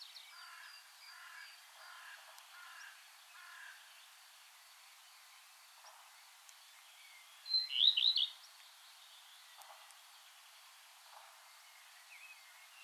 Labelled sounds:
Common Redstart (Phoenicurus phoenicurus)
- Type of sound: song